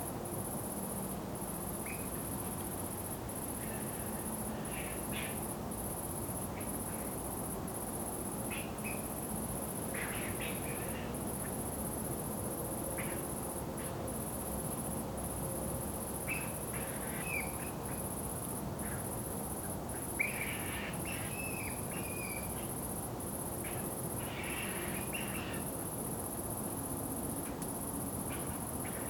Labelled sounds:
Eurasian Magpie (Pica pica)